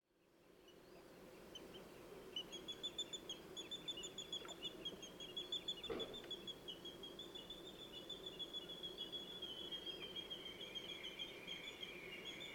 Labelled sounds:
Arctic Tern (Sterna paradisaea)
- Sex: female, male
- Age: adult
- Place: Hällögern; Västerbotten, Sweden
- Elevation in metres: 0
- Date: 2023-07-13 21:00
- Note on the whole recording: Begging calls and call of male feeding mate